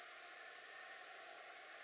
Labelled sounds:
European Robin (Erithacus rubecula)
- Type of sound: nocturnal flight call
- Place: Hov, Uppsala, Uppsala län, Sweden
- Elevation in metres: 30
- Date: 2023-04-22 00:25